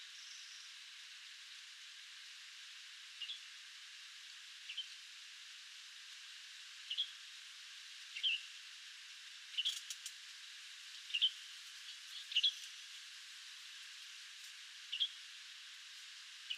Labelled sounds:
Western Tanager (Piranga ludoviciana)
- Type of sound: song